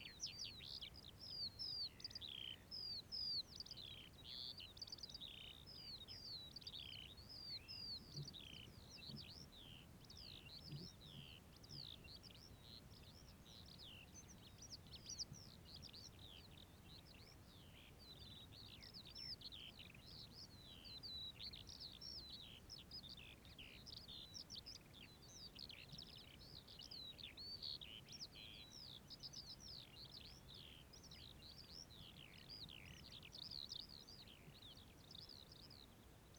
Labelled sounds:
Eurasian Skylark (Alauda arvensis)
- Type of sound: song